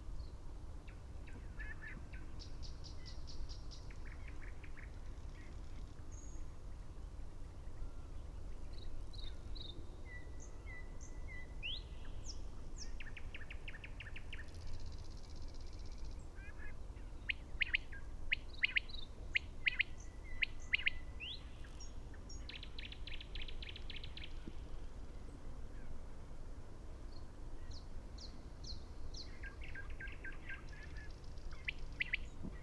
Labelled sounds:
Common Quail (Coturnix coturnix)
- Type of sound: song